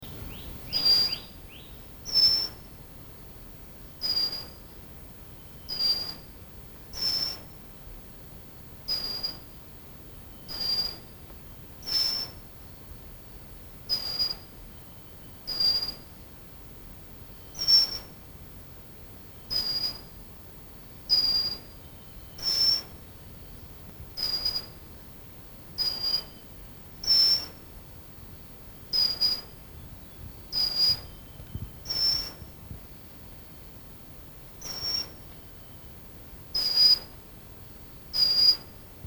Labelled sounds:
Pygmy Cupwing (Pnoepyga pusilla)
- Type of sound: song
- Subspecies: rufa
- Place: Gunung Gede National Park, Java, Indonesia
- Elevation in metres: 1500